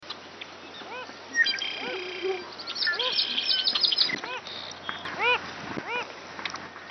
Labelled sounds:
Wilson's Phalarope (Phalaropus tricolor)
- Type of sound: call
- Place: Horsehead Lake, Kidder Co., North Dakota, United States
- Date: 2007-06-14 19:20
- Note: calls from a flyover bird